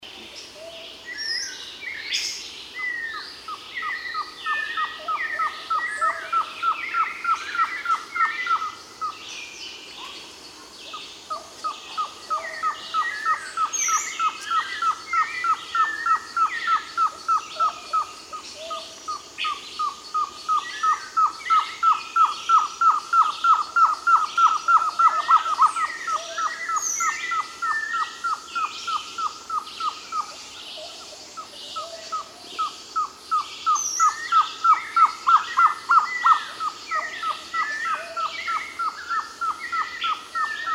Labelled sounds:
Surucua Trogon (Trogon surrucura)
- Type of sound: song
- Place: Serra da Cantareira, Guarulhos, Sao Paulo state, Brazil
- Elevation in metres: 950
- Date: 2000-10-21 10:43
- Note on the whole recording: Mature secondary montane forest. Same two birds as in XC85460